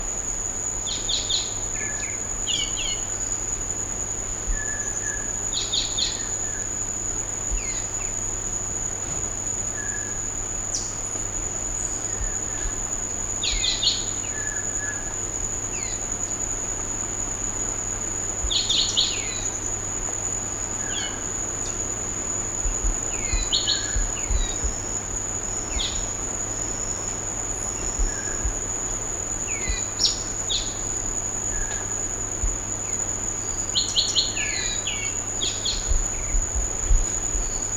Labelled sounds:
Orange-bellied Euphonia (Euphonia xanthogaster)
- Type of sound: song
- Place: Bilsa Research Station, Ecuador
- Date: 2002-10-09 16:40
- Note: Perch height 3 m. Distance to mike: 15 m. series of songs given by group of males in what seemed to be a type of lek. Habitat: Evergreen foothill forest. Ref: EC04B214